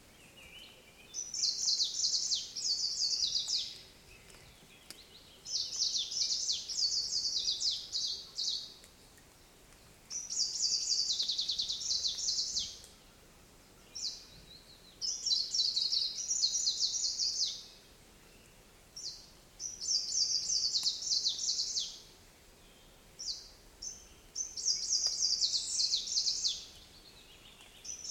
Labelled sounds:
Greenish Warbler (Phylloscopus trochiloides)
- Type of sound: song